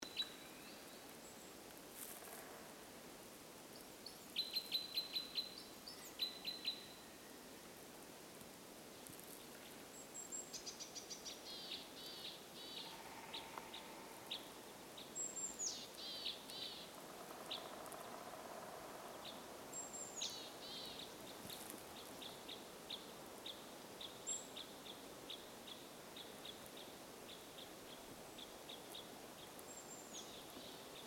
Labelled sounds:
Red Crossbill (Loxia curvirostra)
- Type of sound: flight call, song
- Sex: male
- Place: Meeksi Parish, Tartumaa, Estonia
- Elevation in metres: 40
- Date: 2014-02-24 07:30